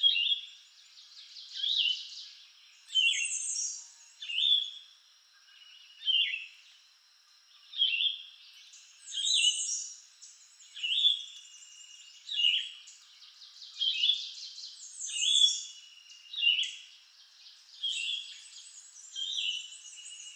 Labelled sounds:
Yellow-throated Vireo (Vireo flavifrons)
- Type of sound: song